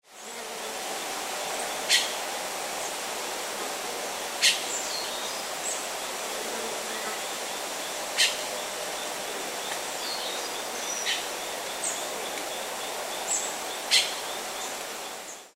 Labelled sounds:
Flame-rumped Tanager (Ramphocelus flammigerus)
- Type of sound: song
- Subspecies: flammigerus
- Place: PRN Barbas -Bremen // Sendero Yarumal, Colombia
- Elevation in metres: 1700
- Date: 2019-02-28 11:00